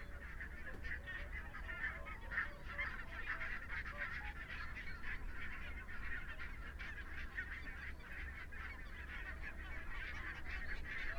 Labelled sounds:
Barnacle Goose (Branta leucopsis)